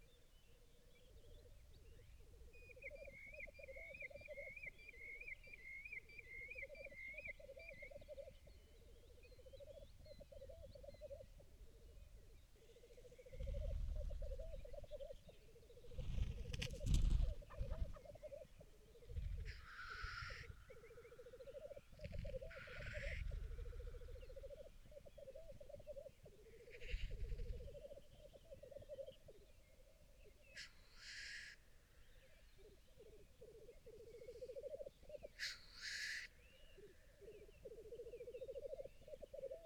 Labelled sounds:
Black Grouse (Lyrurus tetrix)